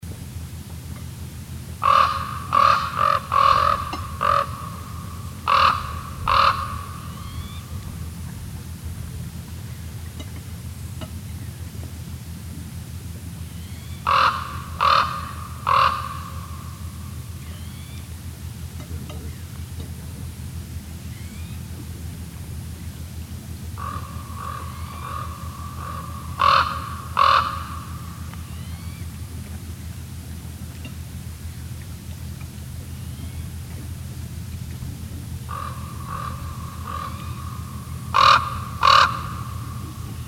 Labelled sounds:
Northern Raven (Corvus corax)
- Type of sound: contact calls
- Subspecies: principalis
- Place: British Columbia: Galley Bay, Desolation Sound, Canada
- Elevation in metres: 0
- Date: 2017-08-10 09:08
- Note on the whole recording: An old pair